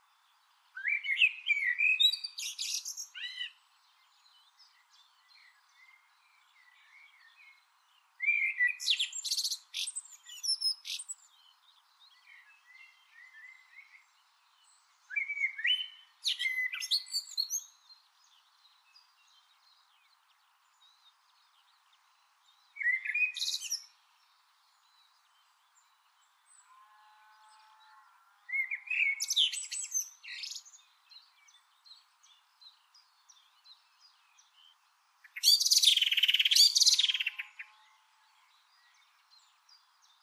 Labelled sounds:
Common Blackbird (Turdus merula)